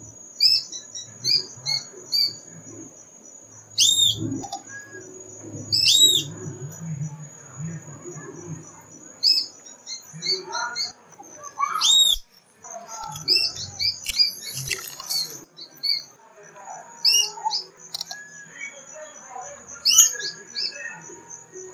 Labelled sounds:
Grey-crowned Flatbill (Tolmomyias poliocephalus)
- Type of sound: song